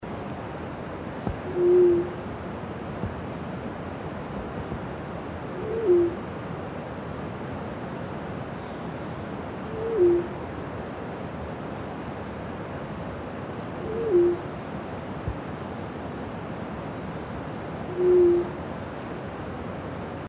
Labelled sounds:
White-throated Quail-Dove (Zentrygon frenata)
- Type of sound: song, both double and single notes
- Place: Argentina Jujuy: PN Calilegua, Argentina
- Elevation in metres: 1500
- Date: 2000-01-30 17:50